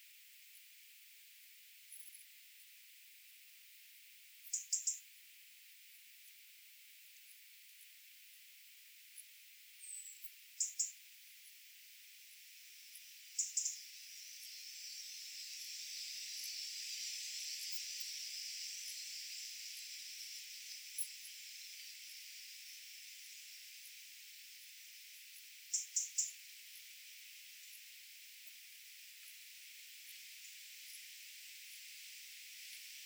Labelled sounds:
European Robin (Erithacus rubecula)
- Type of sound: call